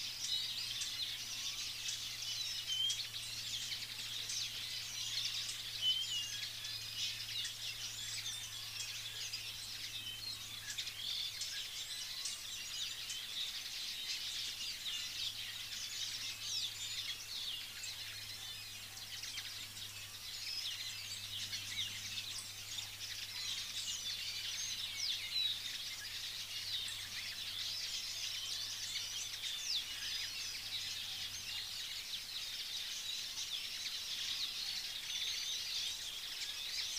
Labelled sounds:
Common Linnet (Linaria cannabina)